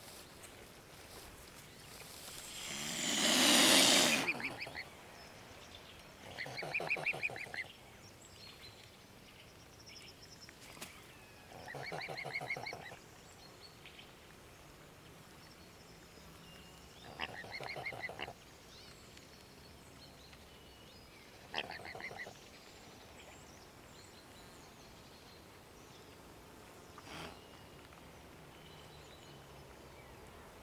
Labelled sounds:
Mute Swan (Cygnus olor)
- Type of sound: alarm call, call
- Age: adult, juvenile
- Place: Gmina Zduny (near Piaski), krotoszyński, Wielkopolskie, Poland
- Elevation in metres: 110
- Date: 2021-09-26 10:01
- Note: Small fish pond. Adult pair + 1 juv. Recorder Zoom H5 + Sennheiser MKE 600. No edit